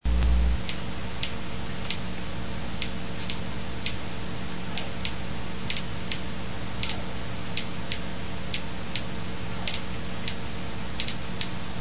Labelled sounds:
Fork-tailed Woodnymph (Thalurania furcata)
- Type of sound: call
- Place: Serra de Maranguape, state of Ceará, Brazil
- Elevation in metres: 940
- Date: 2006-05-16 08:10
- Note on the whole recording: A male perched